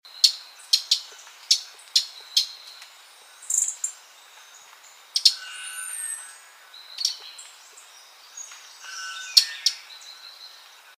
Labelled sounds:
Roraiman Warbler (Myiothlypis roraimae)
- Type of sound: call
- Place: La Escalera, Bolívar, Venezuela
- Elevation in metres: 1400
- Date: 2009-03-22